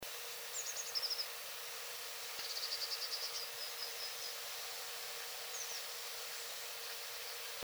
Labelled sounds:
Eurasian Blue Tit (Cyanistes caeruleus)
- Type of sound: call, song
- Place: Lauffen am Neckar, Germany
- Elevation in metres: 180
- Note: Natural vocalizations in town park. Recorded with inferior equipment